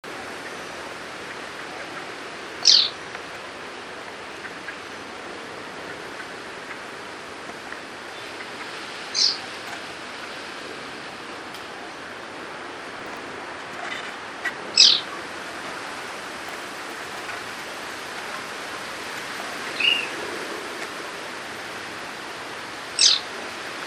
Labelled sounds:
White-bearded Manakin (Manacus manacus)
- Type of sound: song
- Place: Santa Cruz Cabrália, Santa Cruz Cabrália, Bahia, Brazil
- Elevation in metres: 10
- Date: 2017-07-28 08:03